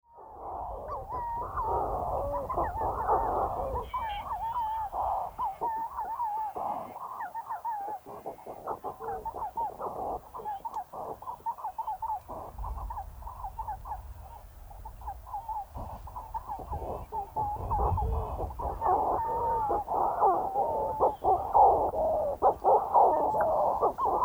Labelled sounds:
Manx Shearwater (Puffinus puffinus)
- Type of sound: Nest burrow calls
- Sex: female, male
- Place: Skokholm Island, Pembrokeshire, Wales, United Kingdom
- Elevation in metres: 30
- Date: 2016-05-17 01:30
- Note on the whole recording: At nest burrow - male and female together. Recorded in the dark when activity is high